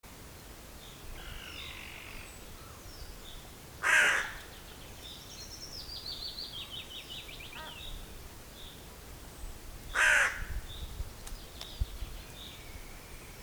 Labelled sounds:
Hooded Crow (Corvus cornix)
- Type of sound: call
- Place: Gornomariyskiy Rayon, Mari El Republic, Russian Federation
- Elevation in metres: 60
- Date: 2018-05-12 05:30